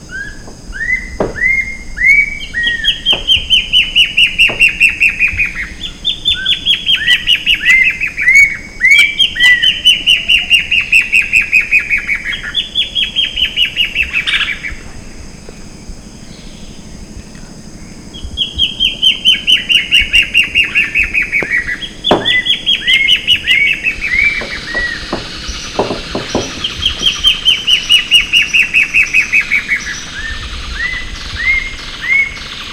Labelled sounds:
Ash-breasted Antbird (Myrmoborus lugubris)
- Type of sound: song
- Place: São Sebastião do Uatumã, Amazonas, Brazil
- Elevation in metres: 10
- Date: 2016-07-05 07:00